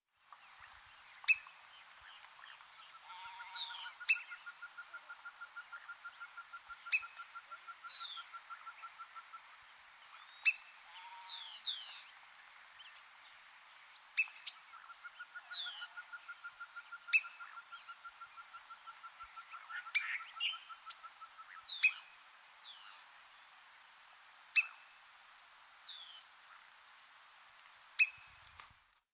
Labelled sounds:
Golden Grosbeak (Pheucticus chrysogaster)
- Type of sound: call
- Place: Bagua Chica, Amazonas, Peru
- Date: 2007-12-27 11:00
- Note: ID certainty 100%. (Archiv. tape 522 side A track 165 seq. A)